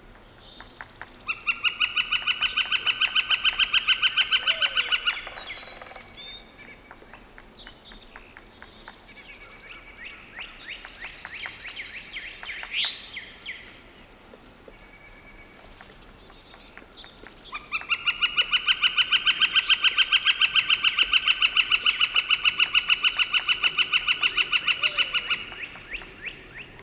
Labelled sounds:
Northern Flicker (Colaptes auratus)
- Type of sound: call